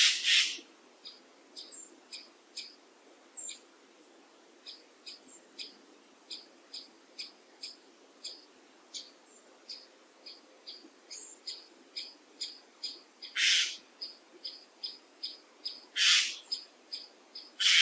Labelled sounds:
Eurasian Jay (Garrulus glandarius)
- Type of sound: alarm call